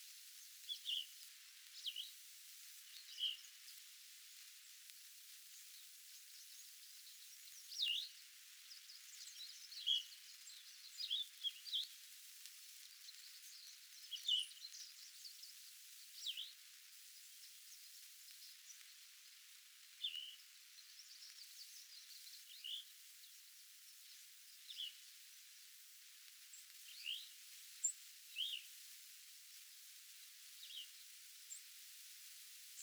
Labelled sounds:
Cassin's Vireo (Vireo cassinii)
- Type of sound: song